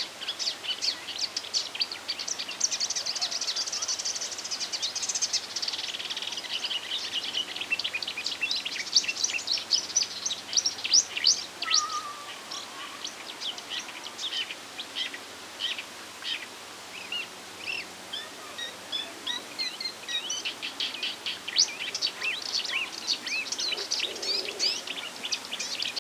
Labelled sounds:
Marsh Warbler (Acrocephalus palustris)
- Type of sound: song